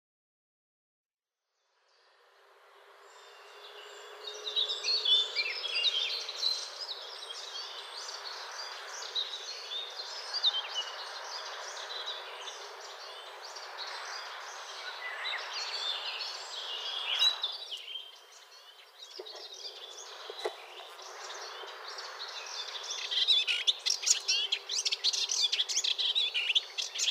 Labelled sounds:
Melodious Warbler (Hippolais polyglotta)
- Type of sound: song
- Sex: male
- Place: Gmina Krzemieniewo, leszczyński, wielkopolskie, Poland
- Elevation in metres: 120
- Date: 2016-05-22 08:30
- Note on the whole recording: The bird recorded at the edge of forest in an agricultural landscape. Songs of the bird were combined into one recording. The lowest frequencies were cut. The 3rd record of Melodious Warbler for Poland